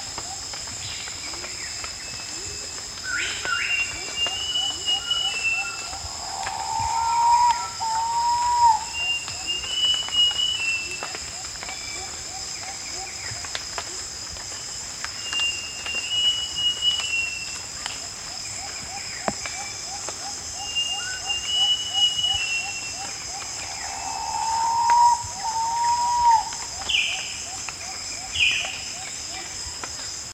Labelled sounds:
Rusty Mouse-warbler (Origma murina)
- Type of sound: song